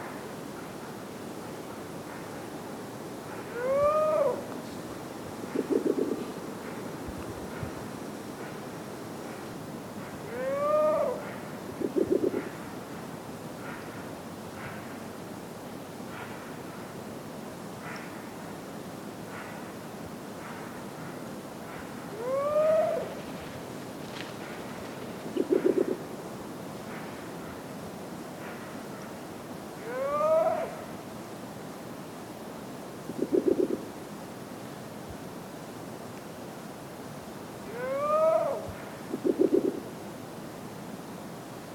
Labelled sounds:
Tawny-browed Owl (Pulsatrix koeniswaldiana)